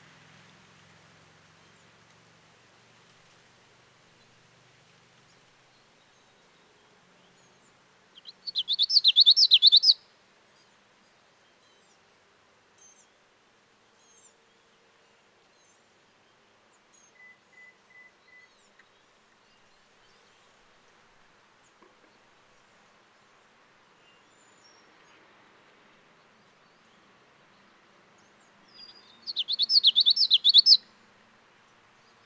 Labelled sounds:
Common Yellowthroat (Geothlypis trichas)
- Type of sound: song